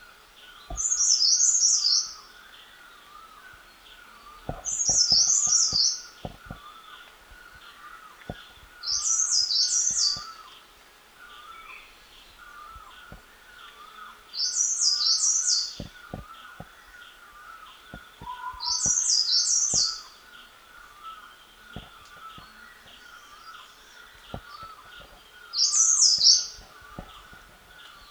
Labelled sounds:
Davison's Leaf Warbler (Phylloscopus intensior)
- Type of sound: song
- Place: Chong Yen, Mae Wong NP, Thailand
- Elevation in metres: 1300
- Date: 2020-12-02 08:00